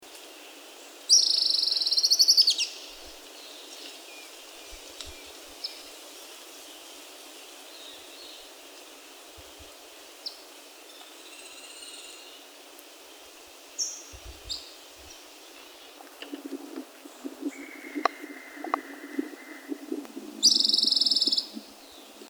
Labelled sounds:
Southern Bristle Tyrant (Pogonotriccus eximius)
- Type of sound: song
- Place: Monte Alegre, Telêmaco Borba, Paraná, Brazil
- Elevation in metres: 850
- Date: 2012-03-28 06:00
- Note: FNJV 29460 - Casa da Floresta